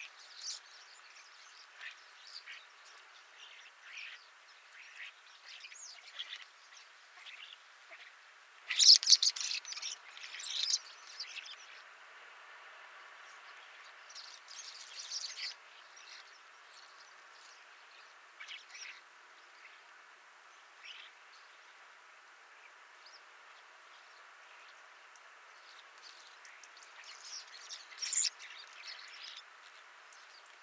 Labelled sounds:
Common Starling (Sturnus vulgaris)